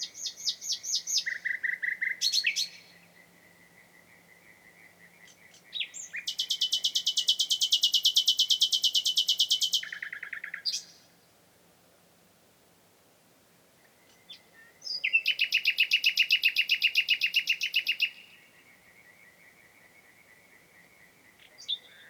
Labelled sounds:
Common Nightingale (Luscinia megarhynchos)
- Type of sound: song